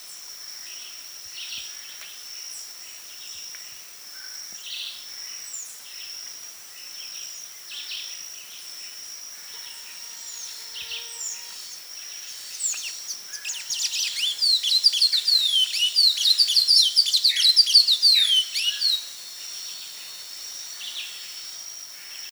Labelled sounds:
Azure-shouldered Tanager (Thraupis cyanoptera)
- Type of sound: song